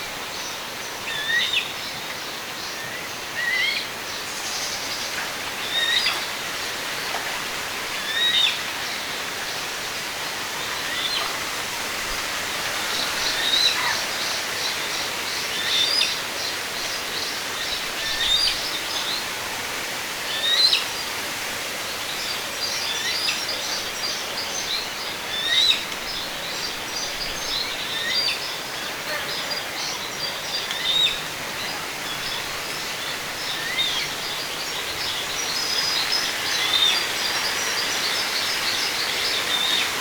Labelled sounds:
Eurasian Coot (Fulica atra)
- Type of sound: begging call